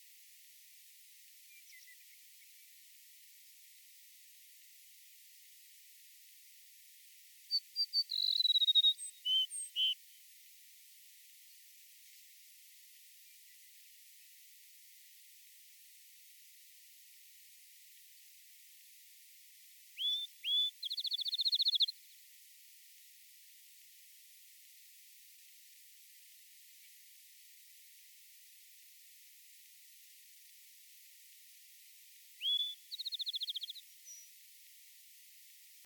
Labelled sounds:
Cassin's Sparrow (Peucaea cassinii)
- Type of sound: song